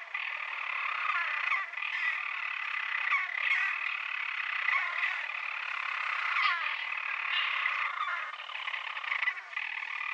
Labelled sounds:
European Storm Petrel (Hydrobates pelagicus)